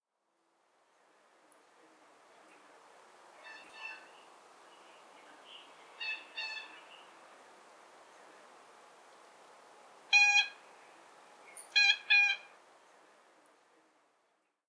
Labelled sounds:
Eurasian Coot (Fulica atra)
- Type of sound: call, nocturnal flight call
- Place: Ida Gerhard, Netherlands
- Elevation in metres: 10
- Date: 2021-03-18 21:14